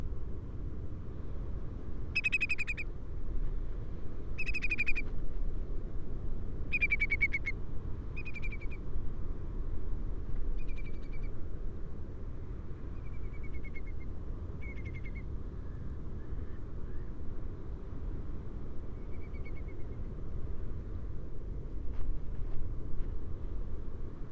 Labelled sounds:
Eurasian Whimbrel (Numenius phaeopus)
- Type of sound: flight call
- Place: Coddstown, Wexford, County Wexford, Ireland
- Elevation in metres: 0
- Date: 2022-08-23 17:00